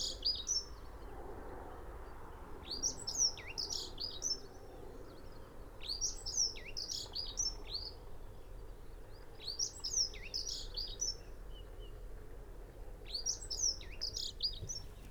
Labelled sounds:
Dunnock (Prunella modularis)
- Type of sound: song
- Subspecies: occidentalis
- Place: Ryedale District (near West Lutton), North Yorkshire, England, United Kingdom
- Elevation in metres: 90
- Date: 2022-03-20 08:00